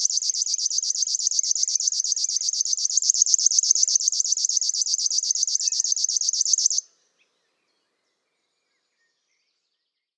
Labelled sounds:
River Warbler (Locustella fluviatilis)
- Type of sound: song